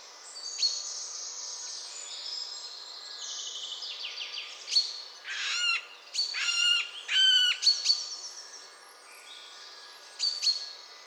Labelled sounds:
Middle Spotted Woodpecker (Dendrocoptes medius)
- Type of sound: song